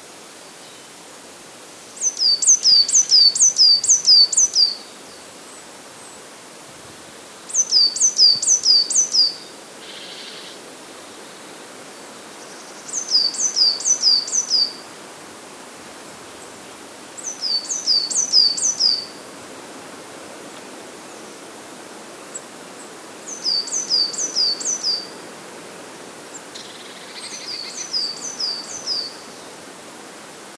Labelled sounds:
Great Tit (Parus major)
- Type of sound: song